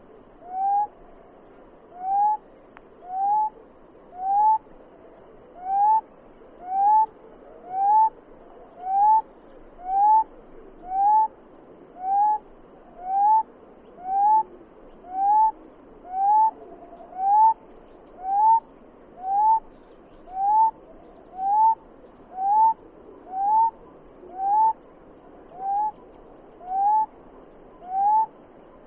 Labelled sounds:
Red-chested Flufftail (Sarothrura rufa)